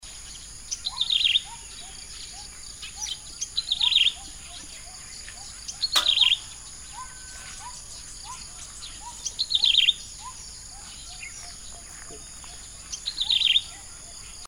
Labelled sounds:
Yellow-bellied Prinia (Prinia flaviventris)
- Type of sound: song
- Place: Sepilok Forest Edge Resort, Sepilok, Sabah, Borneo, Malaysia
- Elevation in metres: 15
- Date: 2009-03-03 06:40